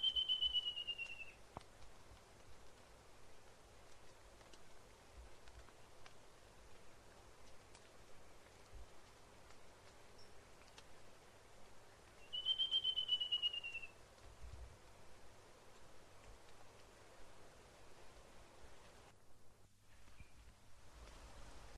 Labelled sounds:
Slaty-crowned Antpitta (Grallaricula nana)
- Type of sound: song